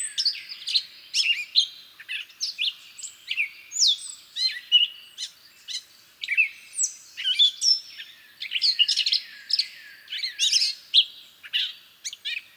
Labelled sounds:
Grey Catbird (Dumetella carolinensis)